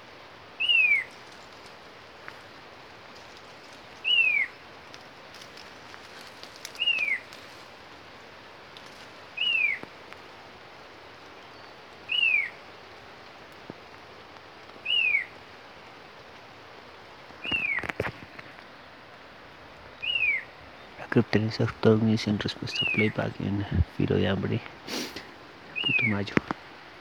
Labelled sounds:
Ocellated Tapaculo (Acropternis orthonyx)